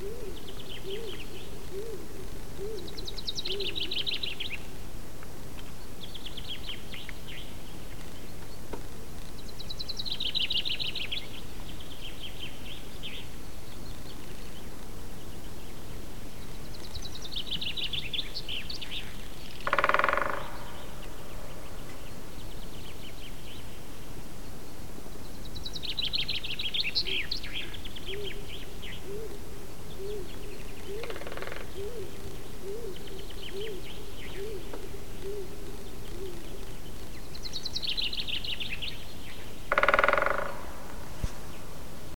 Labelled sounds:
Great Spotted Woodpecker (Dendrocopos major)
- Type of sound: drumming